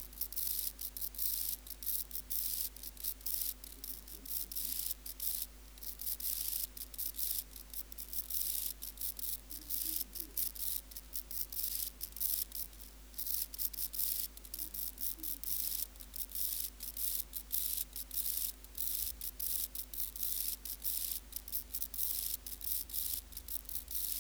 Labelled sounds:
Chorthippus karelini
- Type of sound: courtship song